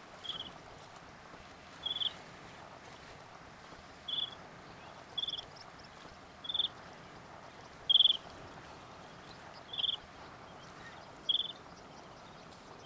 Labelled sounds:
Lesser Sand Plover (Charadrius mongolus)